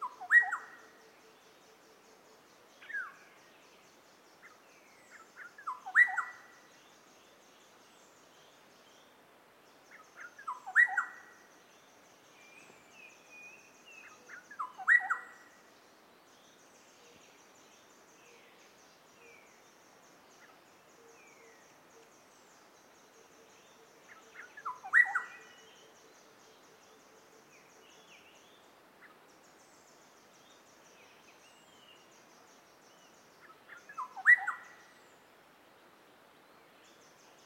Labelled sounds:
Black-headed Oriole (Oriolus larvatus)
- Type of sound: song